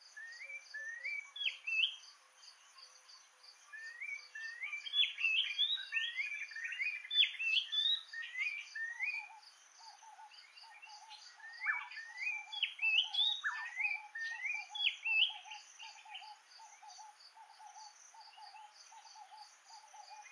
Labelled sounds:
Oriole Warbler (Hypergerus atriceps)
- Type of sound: song
- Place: Diembéring (dunes), Oussouye, Casamance, Senegal
- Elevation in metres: 5
- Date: 2016-10-14 07:00